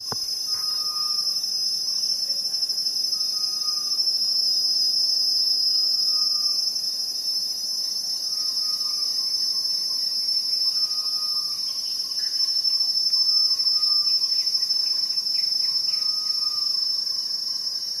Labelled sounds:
Red-chested Owlet (Glaucidium tephronotum)
- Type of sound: call
- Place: Buhoma, Bwindi Impenetrable Forest, Uganda
- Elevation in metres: 1500
- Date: 2013-02-20 13:00
- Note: Our guide whistled the bird in